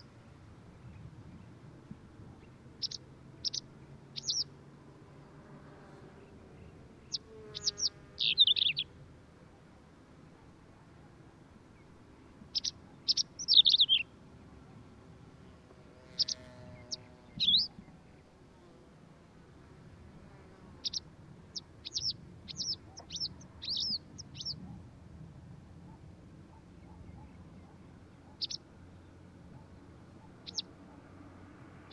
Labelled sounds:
Pied Wheatear (Oenanthe pleschanka)
- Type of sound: song